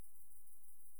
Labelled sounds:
Speckled Bush-cricket (Leptophyes punctatissima)
- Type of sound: calling song
- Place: Vaals, Vijlen, Groenenweg, Netherlands
- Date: 2017-09-01 22:00